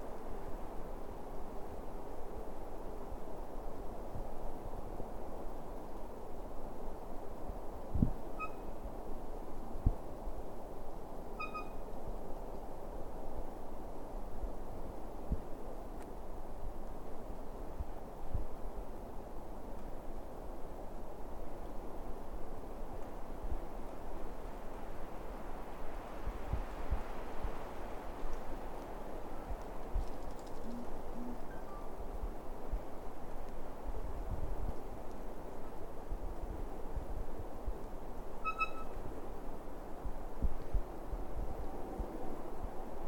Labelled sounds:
Eurasian Pygmy Owl (Glaucidium passerinum)
- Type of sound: call
- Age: adult
- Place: Sollentuna, Sollentuna, Stockholms län, Sweden
- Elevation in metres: 40
- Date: 2024-01-15 17:00